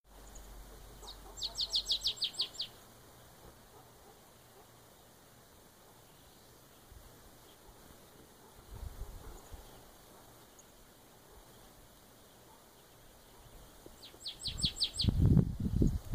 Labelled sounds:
Canyon Towhee (Melozone fusca)
- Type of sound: song
- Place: Silver City, Grant County, New Mexico, United States
- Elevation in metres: 2100
- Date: 2016-02-16 09:30